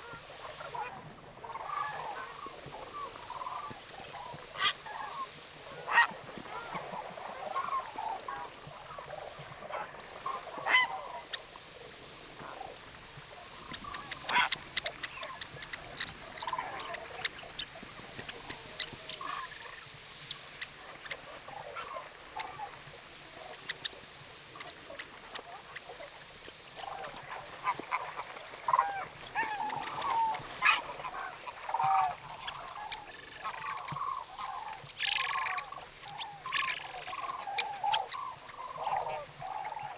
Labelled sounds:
Red-necked Phalarope (Phalaropus lobatus)
- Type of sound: call